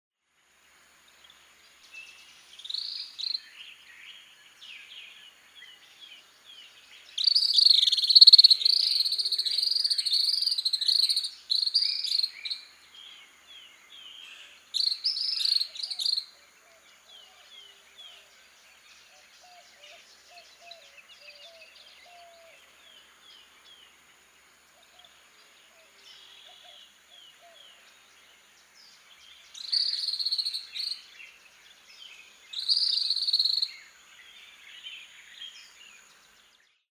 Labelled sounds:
Tropical Kingbird (Tyrannus melancholicus)
- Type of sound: flight call
- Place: Santa Ana National Wildlife Refuge, Texas, United States
- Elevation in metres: 30
- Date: 2015-05-12 14:59
- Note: pair flew over and at least one called, I lost sight of them though some or all of the calling in flight